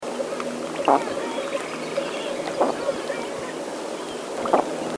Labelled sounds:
Spectacled Eider (Somateria fischeri)
- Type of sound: call
- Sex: male
- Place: Gaswell Road, Barrow, North Slope Borough, Alaska, United States
- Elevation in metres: 0
- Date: 2015-06-12 12:30